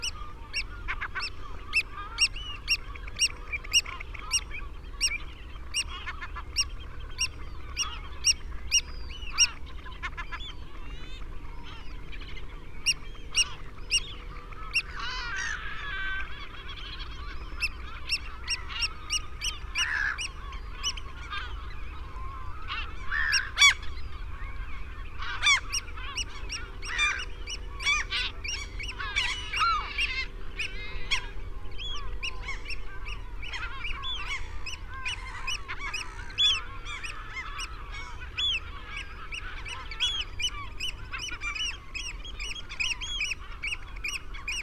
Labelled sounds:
Eurasian Oystercatcher (Haematopus ostralegus)
- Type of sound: alarm call, call, flight call
- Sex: female, male
- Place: Suffolk Coastal District, Suffolk, England, United Kingdom
- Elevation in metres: 0
- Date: 2009-06-18 04:40